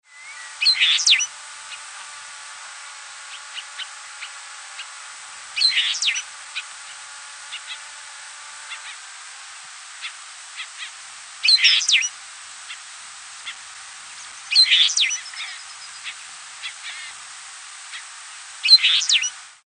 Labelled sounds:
Saffron-cowled Blackbird (Xanthopsar flavus)
- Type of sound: song
- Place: Gualeguaychu, Entre Rios, Argentina
- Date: 2001-12-01